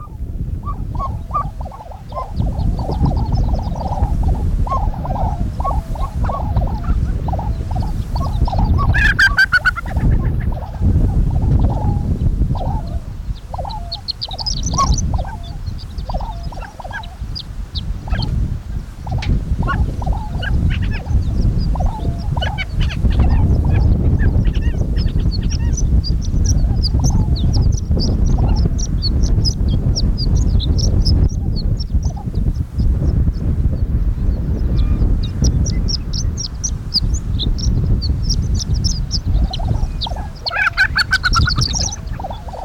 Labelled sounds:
Lesser Prairie Chicken (Tympanuchus pallidicinctus)